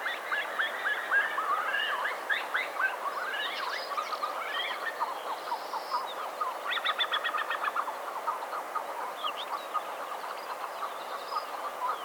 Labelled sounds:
Altai Snowcock (Tetraogallus altaicus)